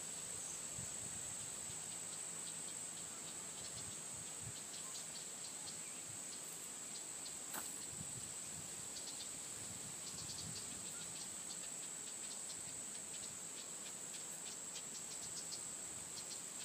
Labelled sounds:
House Wren (Troglodytes aedon)